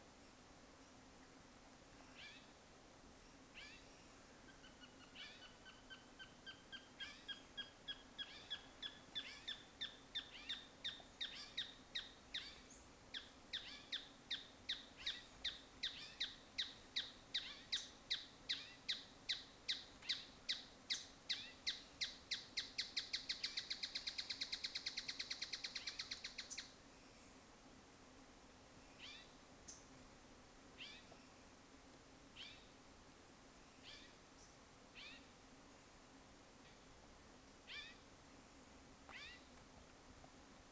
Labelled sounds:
Planalto Tapaculo (Scytalopus pachecoi)
- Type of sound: song
- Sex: female
- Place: Argentina Parque Provincial Cruce Caballero, San Pedro, Misiones, Argentina
- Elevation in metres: 615
- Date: 2012-05-18 14:22